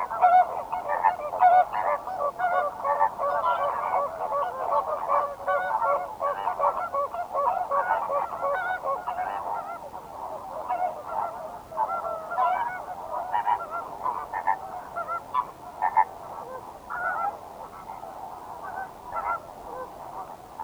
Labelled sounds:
Greater Flamingo (Phoenicopterus roseus)
- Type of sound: call